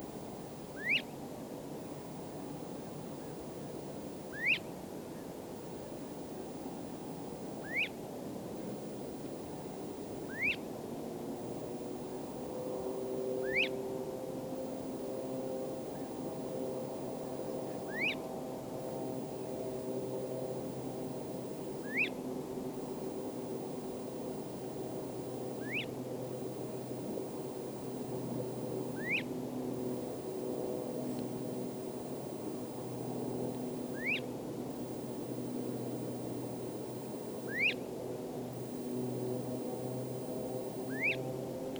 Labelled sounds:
LeConte's Thrasher (Toxostoma lecontei)
- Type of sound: call
- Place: Ave. B and 50th West, Lancaster, Los Angeles County, California, United States
- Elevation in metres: 700
- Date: 2014-02-02 09:05
- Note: Natural vocalizations. Same bird, location, and equipment as in XC165808